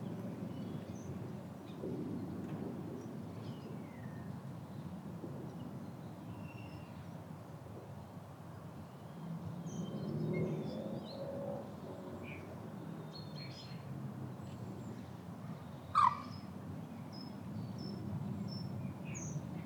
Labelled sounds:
Short-toed Treecreeper (Certhia brachydactyla)